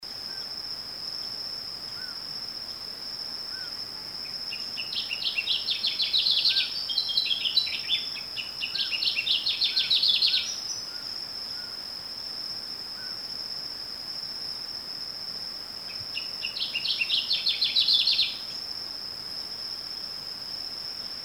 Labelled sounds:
Two-banded Warbler (Myiothlypis bivittata)
- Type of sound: duet
- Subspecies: argentinae
- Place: Jujuy: PN Calilegua: Aguas Negras, Argentina
- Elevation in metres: 600
- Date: 2017-03-03 07:40
- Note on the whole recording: Semi-humid forest undergrowth